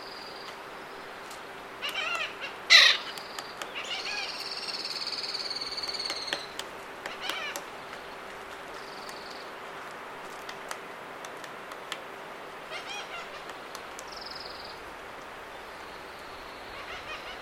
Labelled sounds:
Magellanic Woodpecker (Campephilus magellanicus)
- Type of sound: call